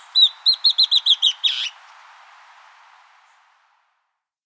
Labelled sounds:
Bertoni's Antbird (Drymophila rubricollis)
- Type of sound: song
- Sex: female
- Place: Serra dos Orgaos National Park. Teresopolis, Brazil
- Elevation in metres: 1400
- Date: 2015-11-03 13:00